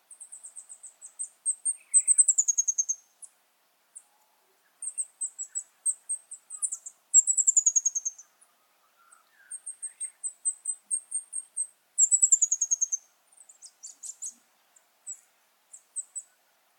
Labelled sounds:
Striated Grasswren (Amytornis striatus)
- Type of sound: song